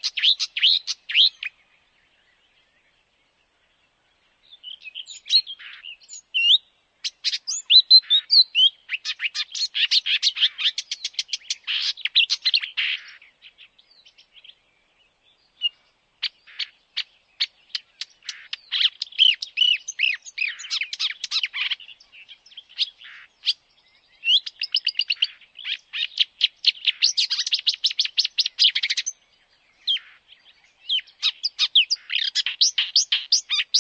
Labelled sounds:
Marsh Warbler (Acrocephalus palustris)